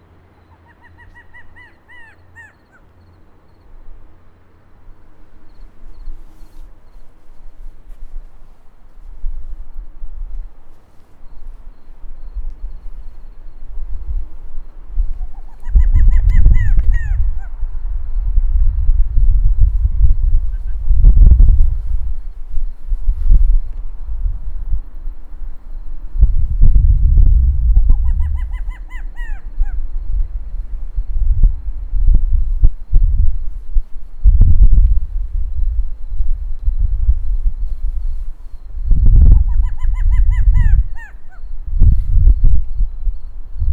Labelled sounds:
Koepcke's Screech Owl (Megascops koepckeae)
- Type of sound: song